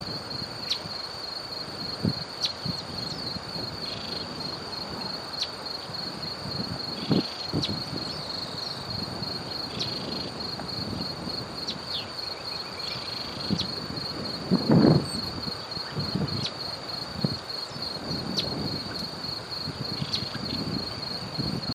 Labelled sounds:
Ruby-crowned Tanager (Tachyphonus coronatus)
- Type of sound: call
- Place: Araranguá, Araranguá, Santa Catarina, Brazil
- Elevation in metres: 10
- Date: 2011-08-18 08:30